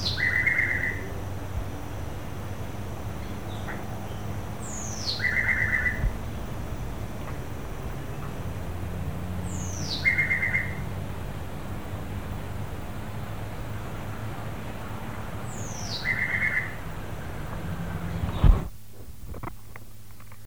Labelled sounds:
White-breasted Wood Wren (Henicorhina leucosticta)
- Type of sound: song